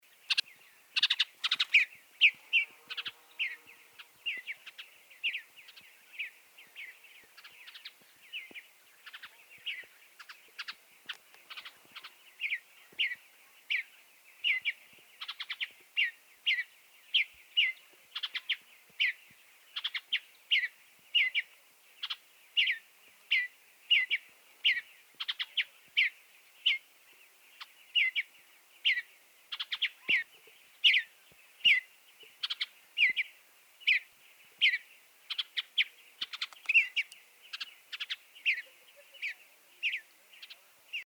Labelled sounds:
Western Bluebird (Sialia mexicana)
- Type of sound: call, dawn song
- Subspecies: anabelae
- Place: Laguna Hanson, Sierra Juarez, Mexico
- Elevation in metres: 1600
- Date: 2006-05-12 05:15